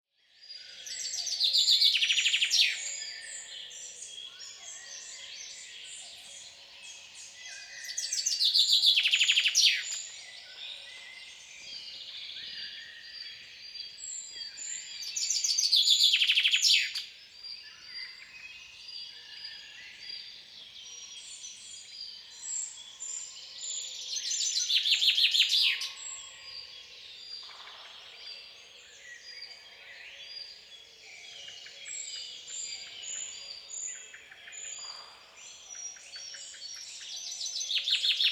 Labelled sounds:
Common Chaffinch (Fringilla coelebs)
- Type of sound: song
- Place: Kvasovo, Berehivs'kyi district, Zakarpattia Oblast, Ukraine
- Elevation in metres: 130
- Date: 2023-04-28 06:20
- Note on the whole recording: High-pass filtered. ls12+ stereo clippy em272